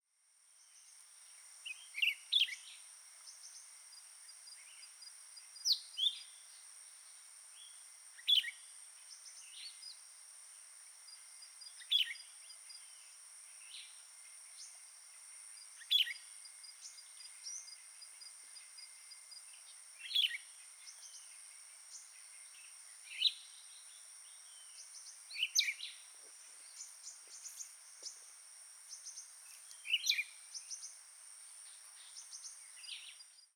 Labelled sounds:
Blue-winged Leafbird (Chloropsis moluccensis)
- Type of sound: call
- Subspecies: auropectus
- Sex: male
- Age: adult
- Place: Bokor National Park, road up to top, Kampot Province, Cambodia
- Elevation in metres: 750
- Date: 2022-10-01 08:30